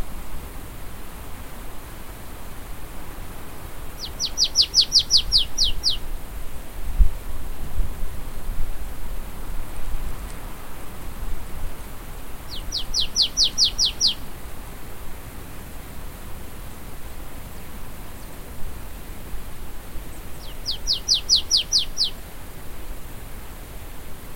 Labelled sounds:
Marsh Tit (Poecile palustris)
- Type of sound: song